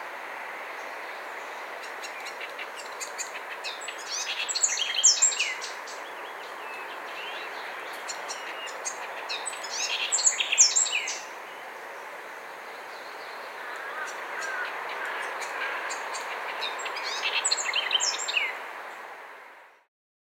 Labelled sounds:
House Wren (Troglodytes aedon)